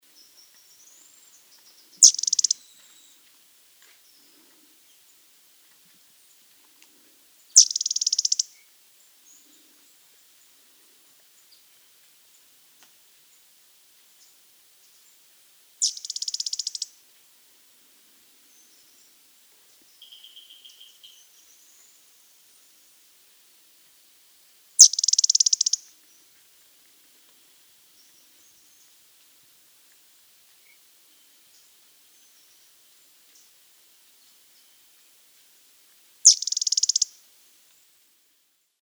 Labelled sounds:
Cinnamon Flycatcher (Pyrrhomyias cinnamomeus)
- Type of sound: song
- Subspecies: pyrrhopterus
- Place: Colombia Montezuma Peak Road, Pueblo Rico, Risaralda, W Andes - Tatama National Park, Colombia
- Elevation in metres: 2300
- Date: 2012-04-22 10:53